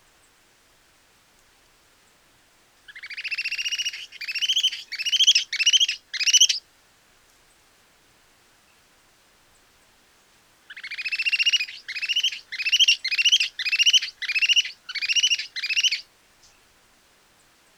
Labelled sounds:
White-chinned Thistletail (Asthenes fuliginosa)
- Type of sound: song